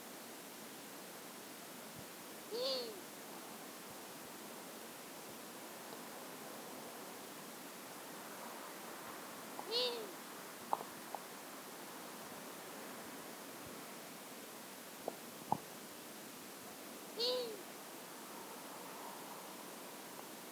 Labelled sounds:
Long-eared Owl (Asio otus)
- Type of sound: call